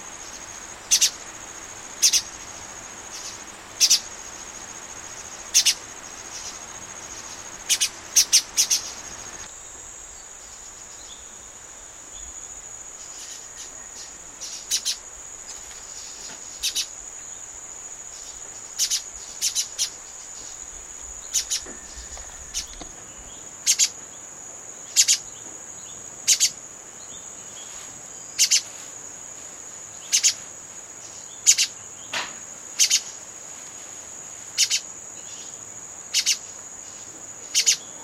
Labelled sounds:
Bornean Spiderhunter (Arachnothera everetti)
- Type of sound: call